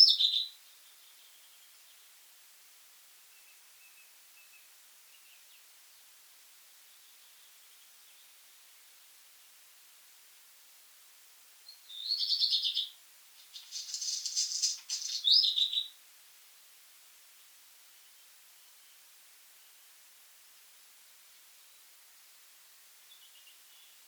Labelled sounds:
Black Redstart (Phoenicurus ochruros)